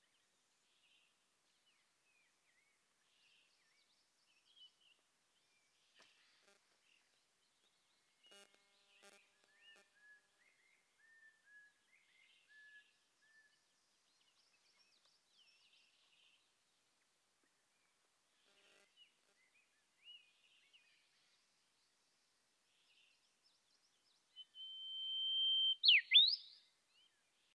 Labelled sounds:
Brown-flanked Bush Warbler (Horornis fortipes)
- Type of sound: song